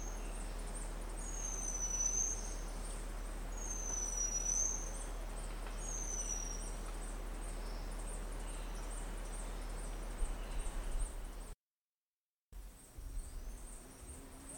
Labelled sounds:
Andean Laniisoma (Laniisoma buckleyi)